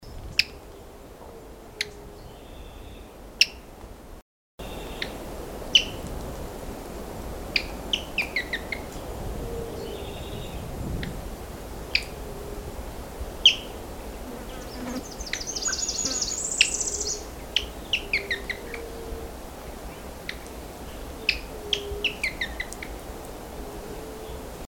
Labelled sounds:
Pearly-vented Tody-Tyrant (Hemitriccus margaritaceiventer)
- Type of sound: call
- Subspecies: margaritaceiventer
- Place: Salta: Sendero supervivientes del Monte Chaqueño, RN Pizarro, Argentina
- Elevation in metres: 380
- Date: 2019-10-19 14:00